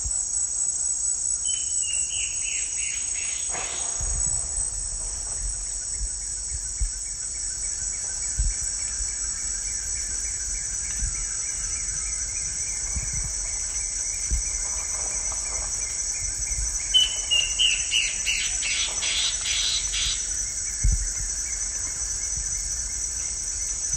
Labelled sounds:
Peruvian Warbling Antbird (Hypocnemis peruviana)
- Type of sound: song